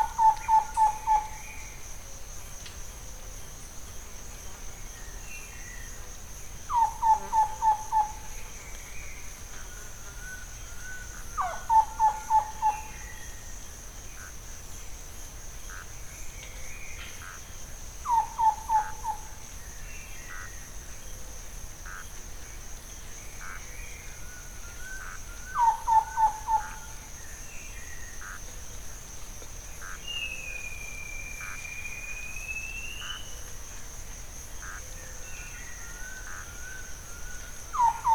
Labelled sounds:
Amazonian Antpitta (Hylopezus berlepschi)
- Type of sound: call